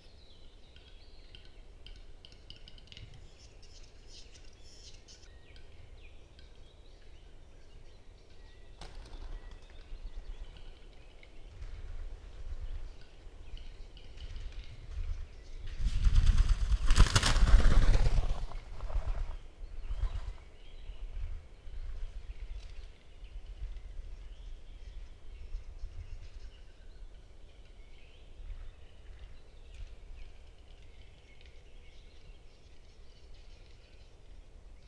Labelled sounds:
Western Capercaillie (Tetrao urogallus)
- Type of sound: song